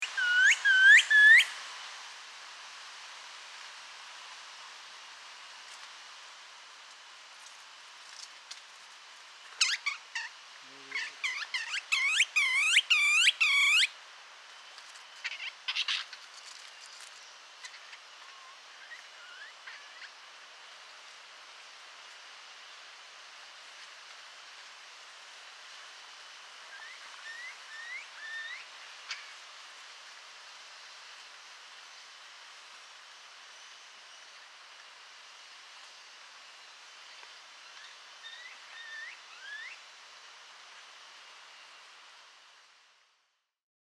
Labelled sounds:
Northern Barred Woodcreeper (Dendrocolaptes sanctithomae)
- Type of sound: song and call
- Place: Plantation trail, Panama
- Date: 2015-02-21 9:00